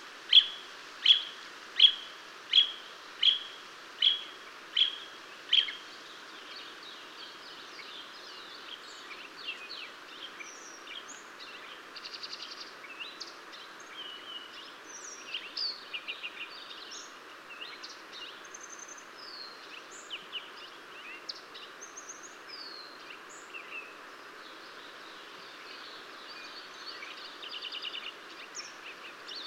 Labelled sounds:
Lesser Honeyguide (Indicator minor)
- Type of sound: song